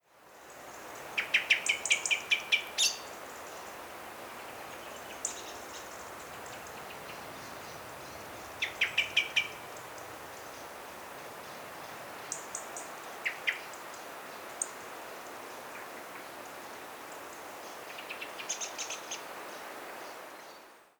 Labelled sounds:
Common Blackbird (Turdus merula)
- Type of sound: alarm call, call
- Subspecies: mauritanicus
- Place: Forêt de Rafraf, Rafraf, Ras Jebel, Gouvernorat de Bizerte, Tunisia
- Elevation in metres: 40
- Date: 2015-11-11 17:30
- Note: Evening alarm. High-pass filter (500Hz, 6dB)